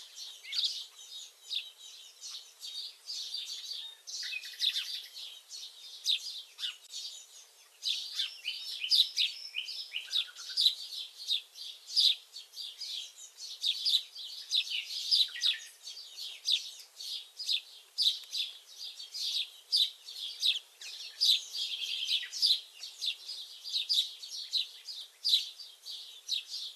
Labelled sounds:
House Sparrow (Passer domesticus)